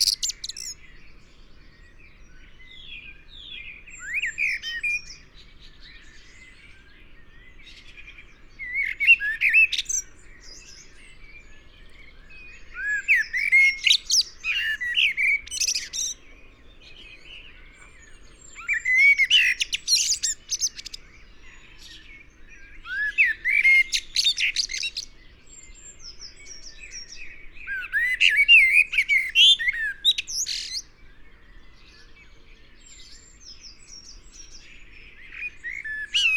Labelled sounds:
Common Blackbird (Turdus merula)
- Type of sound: song